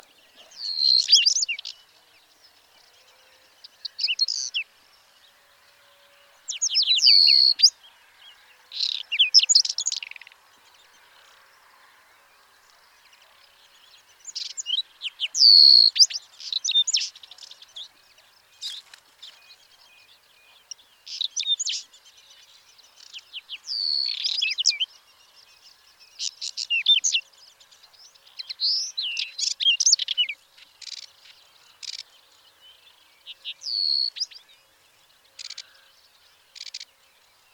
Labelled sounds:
Whinchat (Saxicola rubetra)
- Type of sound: song
- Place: Montmartin-en-Graignes, Manche, Normandie, France
- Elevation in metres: 0
- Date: 2019-04-29 10:00
- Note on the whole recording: Tascam DR05 and Wildtronics parabole. Individu 3